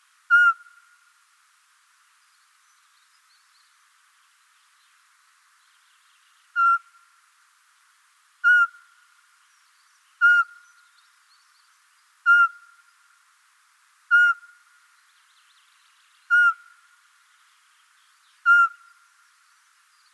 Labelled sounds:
Eurasian Pygmy Owl (Glaucidium passerinum)
- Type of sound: song